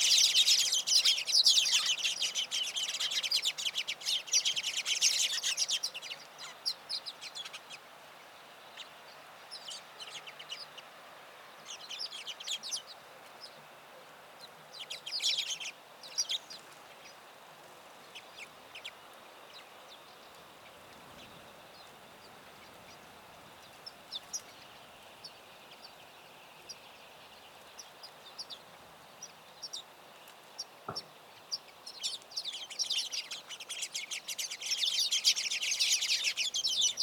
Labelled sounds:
Spanish Sparrow (Passer hispaniolensis)
- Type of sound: call